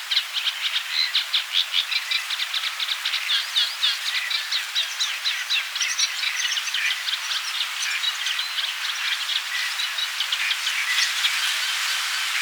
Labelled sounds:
Eurasian Reed Warbler (Acrocephalus scirpaceus)
- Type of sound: song